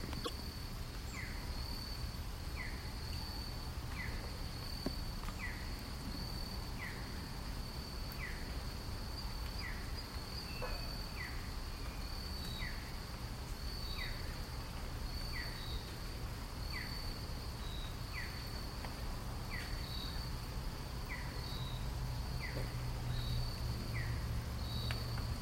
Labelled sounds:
Barred Forest Falcon (Micrastur ruficollis)
- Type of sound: song
- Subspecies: ruficollis
- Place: Blumenau, Blumenau, Santa Catarina, Brazil
- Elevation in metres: 220
- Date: 2021-06-06 06:30
- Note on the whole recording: Altitude: 230 metros Características do ambiente: mata primária de Floresta ombrófila densa, meio de morro com pico de 250 metros ao norte de Blumenau. Características do tempo: úmido porem sem chuva, com formação de nevoeiro com visibilidade < 50 metros. Playback: Não utilizado. Observação do autor.: Em 1 ano de oitiva da espécie, nunca a ouvi em temperatura abaixo dos 17 graus, nem em chuva ou vento forte. O canto mais tarde pela manhã ouvido, foi uma oitiva foi por volta das 09a.m. registrada em 07/06/2020 em dia CAVOK